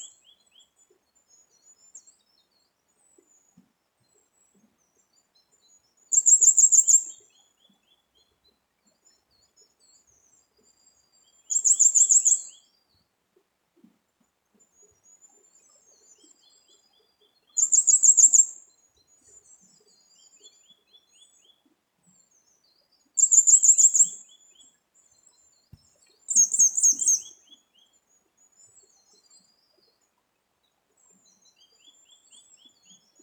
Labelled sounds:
Grey Wagtail (Motacilla cinerea)
- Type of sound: song